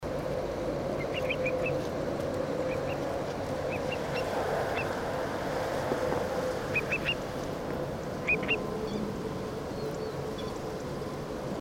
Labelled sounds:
Little Curlew (Numenius minutus)
- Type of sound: flight call
- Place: Yangkou, Rudong, China
- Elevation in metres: 0
- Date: 2015-05-08 18:00